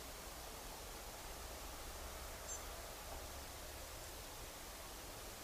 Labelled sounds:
Spotted Flycatcher (Muscicapa striata)
- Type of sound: nocturnal flight call
- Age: adult
- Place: Pléhédel, Côtes-d'Armor, Bretagne, France
- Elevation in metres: 90
- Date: 2023-05-20 01:00